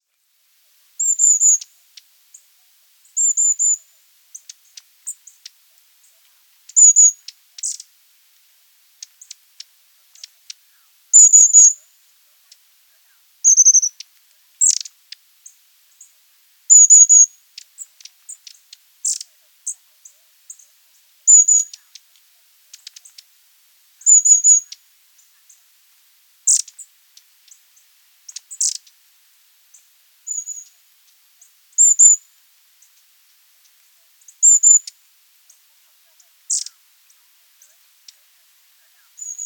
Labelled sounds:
Silver-throated Bushtit (Aegithalos glaucogularis)
- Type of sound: call, song
- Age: adult
- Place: 大宁水库及其东部永定河废弃河道, Beijing, China
- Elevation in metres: 60
- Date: 2022-11-26 12:55
- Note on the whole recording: a pair calling in larger trees among bushes excitedly after a few pishes. same pair as in XC763600